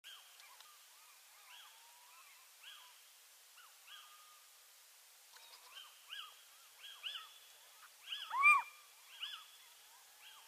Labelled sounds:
Little Owl (Athene noctua)
- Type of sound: call, song
- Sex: female, male
- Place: dehesa puñana, puebla del río, sevilla, andalucía, Spain
- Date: 2016-02-08
- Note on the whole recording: Parte 8 de 10. Songscape de mochuelo. Este paraje es de carácter privado por lo cual no es muy frecuentado por la gente, una de las razones de que sea uno de los lugares de Sevilla y Huelva más ricos en rapaces nocturnas. También se pueden observar gran cantidad de rastros y evidencias de micromamíferos, otro motivo de tal abundancia de estrigiformes. La finca consta de dos partes, una que se explota agrariamente y otra que tan sólo tiene cierta cantidad de ganado extensivo. Hay grandes y añosos pies de acebuche que proporcionan cobijo a los abundantes mochuelos que se escuchan en este audio (éstos árboles y los olivos domésticos de gran edad cultivados en régimen no intensivo son de su marcada preferencia). Los troncos están rodeados de macizos de matorral, sobre todo lentiscos, que las vacas mantienen controlados mediante su pastar haciendo que se formen islas de arbustos y claros entre ellas. También hay una zona rica en plantas aromáticas como tomillo aceitunero y romero. El songscape está tomado desde antes del anochecer hasta poco después del crepúsculo, momento en que se produce el relevo de los sonidos del día a los de la noche. Al principio las vocalizaciones de los mochuelos no son tan abundantes, pero justo después de anochecer alcanzan su punto álgido para disminuír en la última parte del audio de nuevo, cuando las aves tras haber marcado su territorio y establecido o reforzado sus vínculos de pareja salen a buscar comida. El paisaje sonoro lo comparten con los clásicos sonidos del anochecer en este ecosistema y época, o sea, las llamadas que producen las currucas capirotadas, mirlos y petirrojos antes de acomodarse para el sueño. En la última parte del songscape se escucha el grillo topo cantando destempladamente por las bajas temperaturas que reinan aún en la noche que si bien son demasiado altas para la época no lo son aún lo suficiente como para la óptima vida de estos insectos